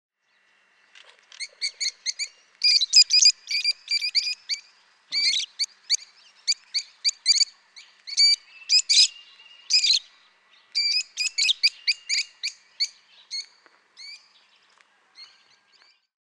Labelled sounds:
Rosy-faced Lovebird (Agapornis roseicollis)
- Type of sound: call
- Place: Roy's Rest Camp, Namibia
- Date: 2016-11-22 6:00